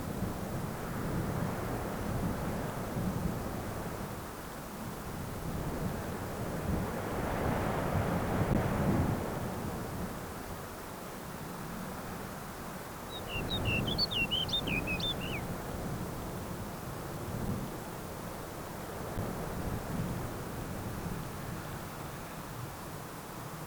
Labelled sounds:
Common Rock Thrush (Monticola saxatilis)
- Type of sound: song